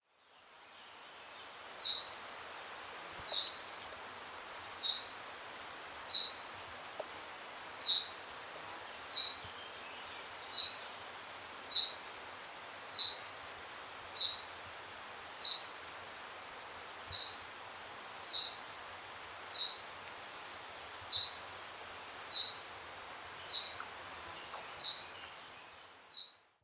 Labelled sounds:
Common Chaffinch (Fringilla coelebs)
- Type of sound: call, "rain call"
- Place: Sant'Egidio alla Vibrata, TE, Italy
- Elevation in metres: 240
- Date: 2017-04-22 12:30